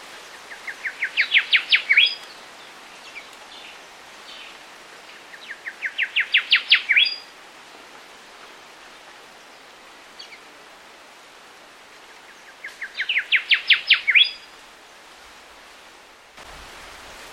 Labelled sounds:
Yellow-throated Whistler (Pachycephala macrorhyncha)
- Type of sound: song